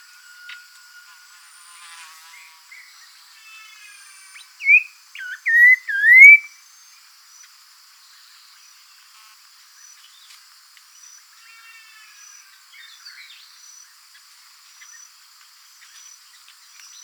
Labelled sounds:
Tanzanian Illadopsis (Illadopsis distans)